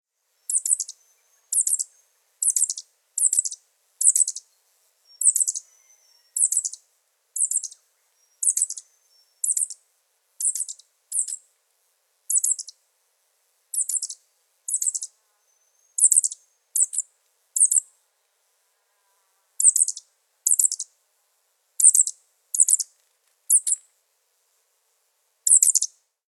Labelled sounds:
Superb Fairywren (Malurus cyaneus)
- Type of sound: call
- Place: Lune River, Huon Valley Council, Tasmania, Australia
- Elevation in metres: 50
- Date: 2020-11-18 08:00